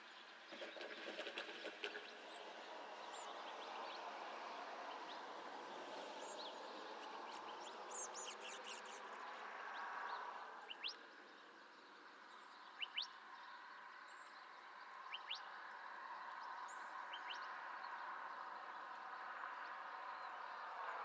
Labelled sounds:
Curve-billed Thrasher (Toxostoma curvirostre)
- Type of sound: call